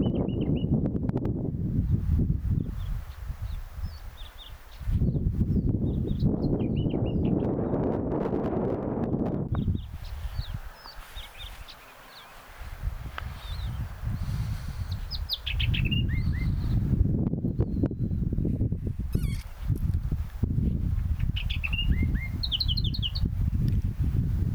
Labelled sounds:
Layard's Warbler (Curruca layardi)
- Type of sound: call